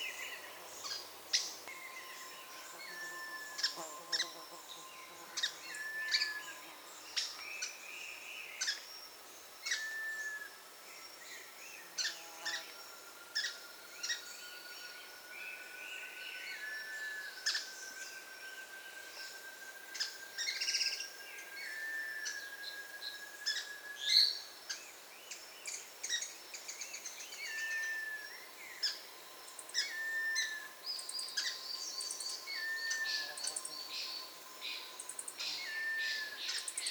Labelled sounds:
Oustalet's Tyrannulet (Phylloscartes oustaleti)